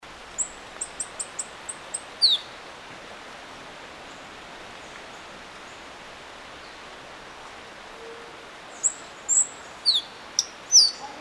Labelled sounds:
Scaly-breasted Hummingbird (Phaeochroa cuvierii)
- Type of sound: song
- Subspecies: maculicauda
- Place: El Pelicano Lodge, Perez Zeledon, Costa Rica
- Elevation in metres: 1200
- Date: 2012-07-06